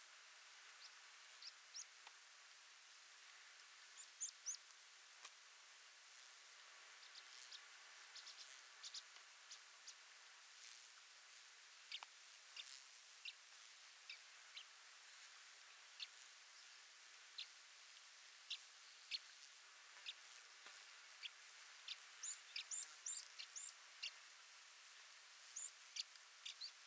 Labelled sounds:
European Rock Pipit (Anthus petrosus)